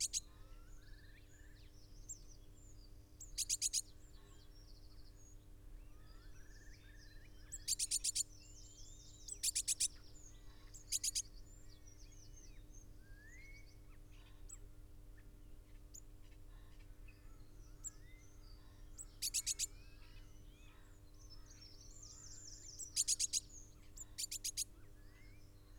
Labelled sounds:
Eurasian Blue Tit (Cyanistes caeruleus)
- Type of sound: call